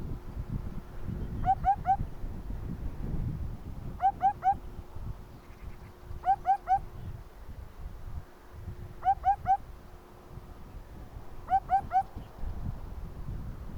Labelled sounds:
Eurasian Hoopoe (Upupa epops)
- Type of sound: call